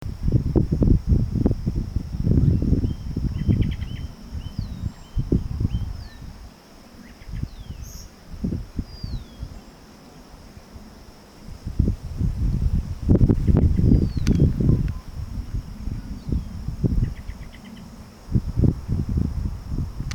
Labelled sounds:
Rufous-collared Thrush (Turdus rufitorques)
- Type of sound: call
- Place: Aldea las Hojas, Area Protegida Trinacional [Trifinio] Montecristo, Ocotepeque, Honduras
- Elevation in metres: 2000
- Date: 2016-07-10 08:30